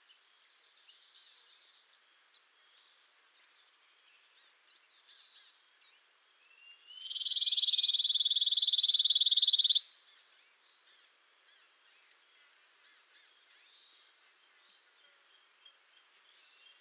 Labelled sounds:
Chipping Sparrow (Spizella passerina)
- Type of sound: song